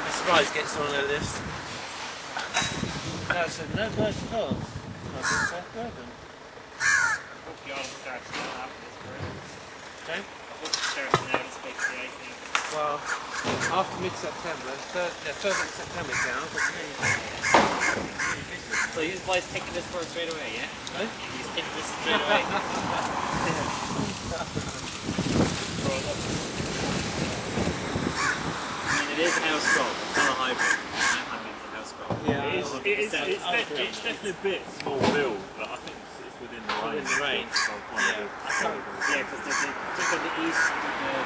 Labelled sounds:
House Crow (Corvus splendens)
- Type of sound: call